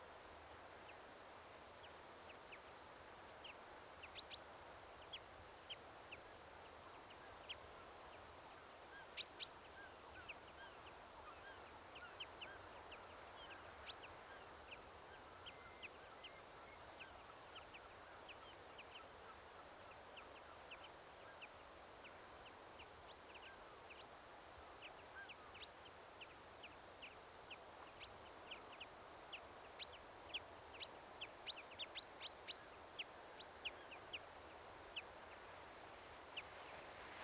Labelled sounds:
Common Chaffinch (Fringilla coelebs)
- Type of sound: flight call
- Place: Armorique Natural Regional Park (near Ouessant), Finistère, Bretagne, France
- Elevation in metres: 30
- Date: 2018-10-30 09:00